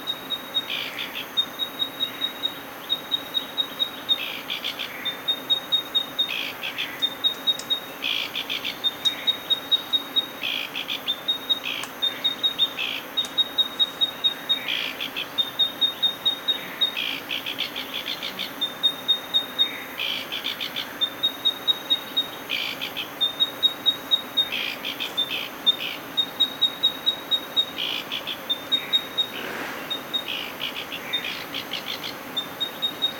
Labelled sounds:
Sharpe's Akalat (Sheppardia sharpei)
- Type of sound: alarm call